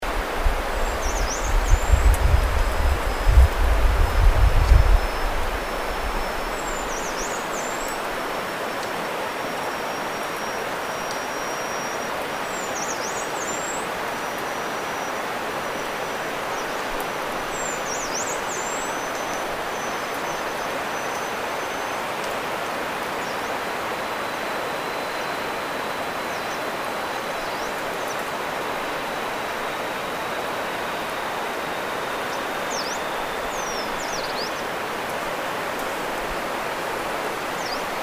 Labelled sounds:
Yellow-browed Warbler (Phylloscopus inornatus)
- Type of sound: call, song
- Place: Yushan National Park, Taiwan
- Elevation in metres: 3300
- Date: 2013-06-19 10:00